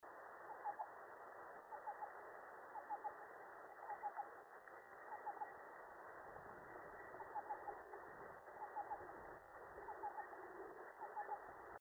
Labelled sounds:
Black-billed Cuckoo (Coccyzus erythropthalmus)
- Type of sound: song
- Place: Cranberry Lake Park, Oakland County, Michigan, United States
- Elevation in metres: 300
- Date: 2016-05-26 09:30
- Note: Equipment: Olympus WS-822 digital recorder with Audio-technica ATR 6550 shotgun